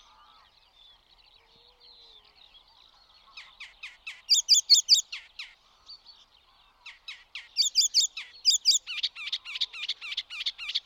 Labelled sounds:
Icterine Warbler (Hippolais icterina)
- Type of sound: song